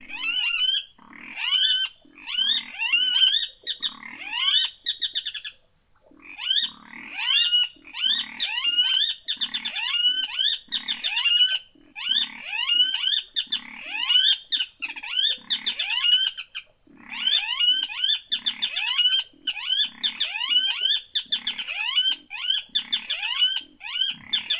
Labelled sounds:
Blackish Rail (Pardirallus nigricans)
- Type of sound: song
- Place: Botucatu, São Paulo, Brazil
- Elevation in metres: 850
- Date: 2018-05-09 06:00